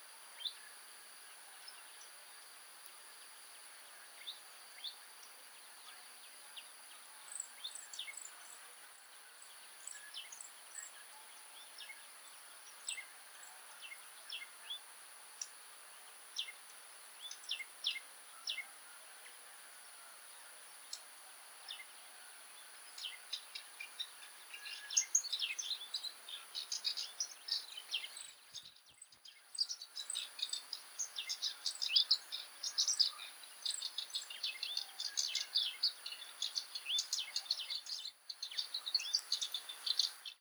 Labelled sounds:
Black-browed Reed Warbler (Acrocephalus bistrigiceps)
- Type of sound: subsong